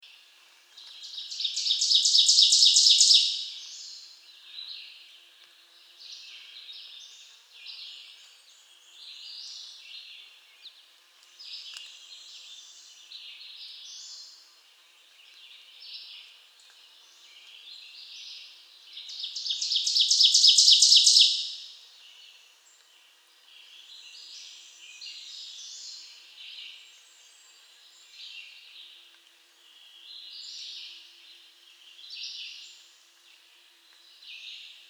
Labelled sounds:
Ovenbird (Seiurus aurocapilla)
- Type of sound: song
- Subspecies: aurocapilla
- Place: Swift Camp Creek Trail, Daniel Boone N.F., Kentucky, United States
- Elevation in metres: 300
- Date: 2023-05-14 08:20